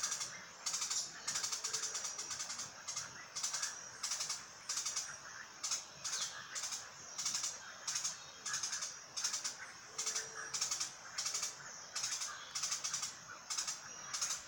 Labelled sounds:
Rufous-and-white Wren (Thryophilus rufalbus)
- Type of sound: call